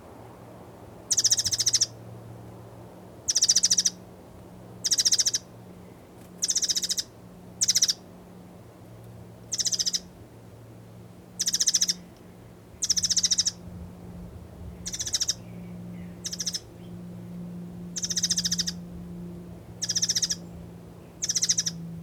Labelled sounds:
Oak Titmouse (Baeolophus inornatus)
- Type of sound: song